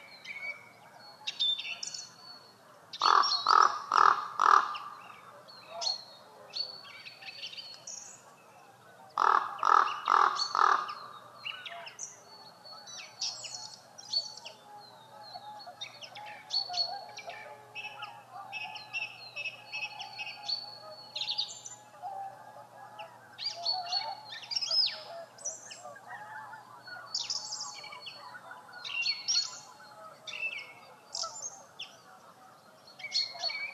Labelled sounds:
Northern Raven (Corvus corax)
- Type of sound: call